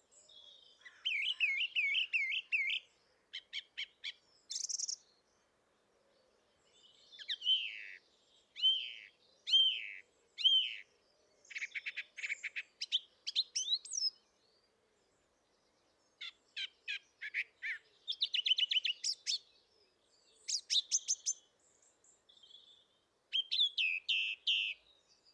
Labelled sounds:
Song Thrush (Turdus philomelos)